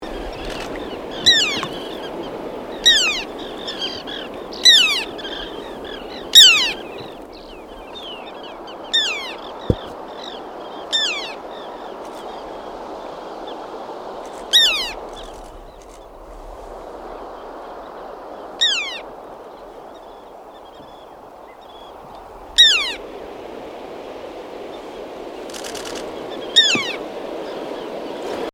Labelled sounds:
River Tern (Sterna aurantia)
- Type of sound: song
- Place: Nameri National Park, Assam, India
- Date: 2009-02-08
- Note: Two birds flying around above riverine island in Bhorelli River